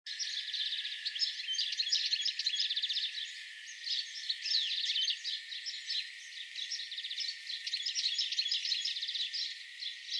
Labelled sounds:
European Goldfinch (Carduelis carduelis)
- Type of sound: call
- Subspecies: parva
- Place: parque del alamillo, sevilla, andalucía, Spain
- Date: 2015-03-14